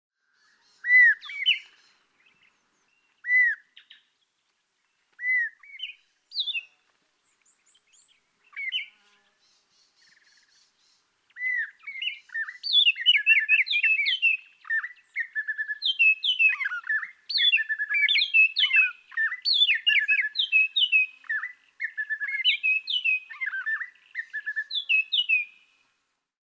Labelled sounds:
Spotted Palm Thrush (Cichladusa guttata)
- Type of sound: song
- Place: Negele - Yabello road, Ethiopia
- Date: 2015-12-14 15:30